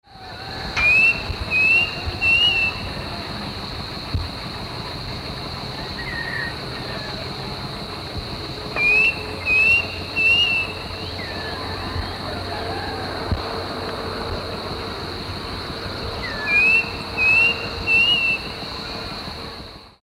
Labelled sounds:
Striped Cuckoo (Tapera naevia)
- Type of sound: song
- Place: Azuay: upper Yunguilla Valley, Ecuador
- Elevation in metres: 1600
- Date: 1998-11-12 6:25